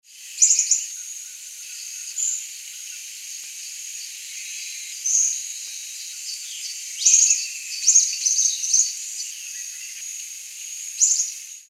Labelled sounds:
Sao Paulo Tyrannulet (Phylloscartes paulista)
- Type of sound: song
- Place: Ocampos, San Rafael, Itapua, Paraguay
- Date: 2001-10-19